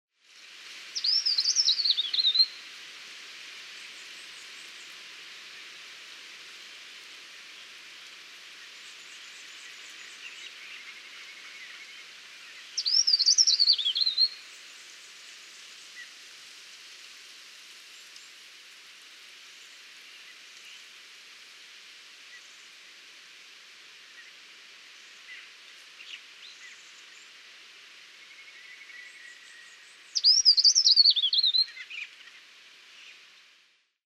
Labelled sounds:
Scaly-breasted Cupwing (Pnoepyga albiventer)